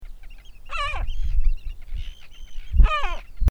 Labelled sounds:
Great Black-backed Gull (Larus marinus)
- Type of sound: flight call
- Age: adult
- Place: Shetland Islands, Scotland, United Kingdom
- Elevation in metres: 30
- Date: 2021-06-19 14:00
- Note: Flight calls from bird near breeding area